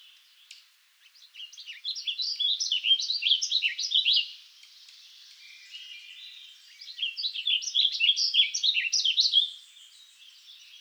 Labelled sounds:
Warbling Vireo (Vireo gilvus)
- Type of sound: song